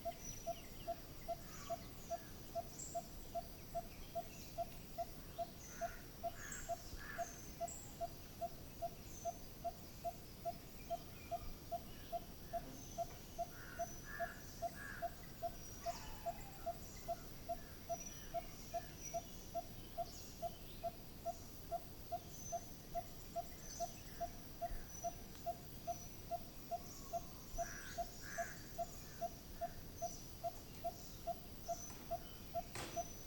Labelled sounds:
Malabar Barbet (Psilopogon malabaricus)
- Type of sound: call